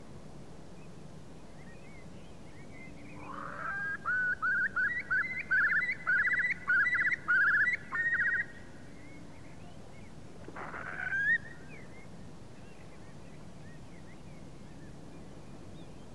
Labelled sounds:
Eurasian Curlew (Numenius arquata)
- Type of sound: song
- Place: Ballyvoge, Cork, County Cork, Ireland
- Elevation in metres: 50
- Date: 2022-03-24 03:00